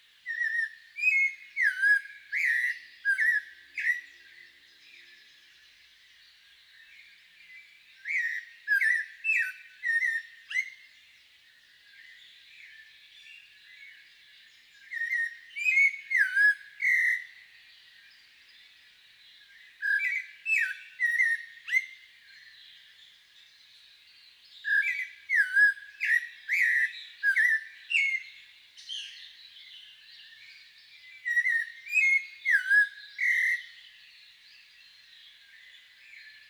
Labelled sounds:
Rufous-backed Thrush (Turdus rufopalliatus)
- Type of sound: song